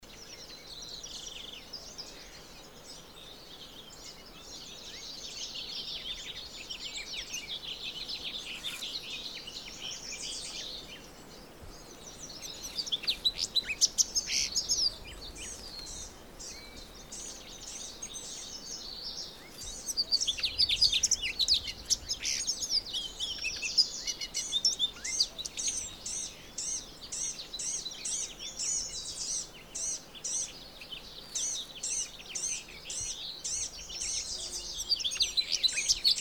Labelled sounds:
Lawrence's Goldfinch (Spinus lawrencei)
- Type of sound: song
- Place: Meling Ranch, Sierra San Pedro Martir, Baja California, Mexico
- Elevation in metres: 600
- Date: 2006-05-11
- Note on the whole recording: 2nd of two consecutive cuts